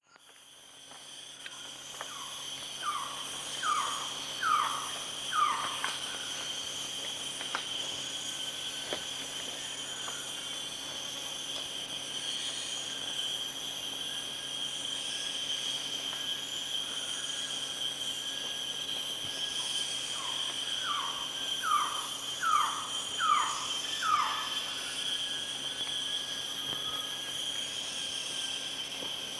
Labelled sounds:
Red-naped Trogon (Harpactes kasumba)
- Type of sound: song
- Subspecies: kasumba
- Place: Taman Negara National Park, Malaysia
- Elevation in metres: 110
- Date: 1988-03-01 10:00